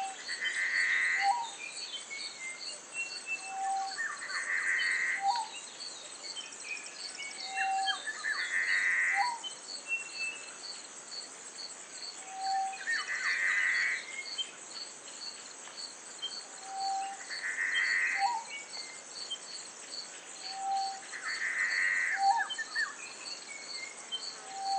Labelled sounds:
Turati's Boubou (Laniarius turatii)
- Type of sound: song